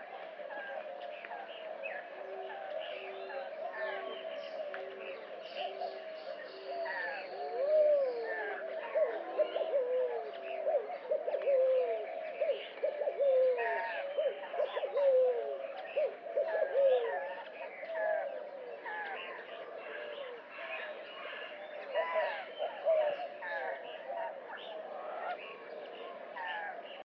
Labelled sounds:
Red-billed Pigeon (Patagioenas flavirostris)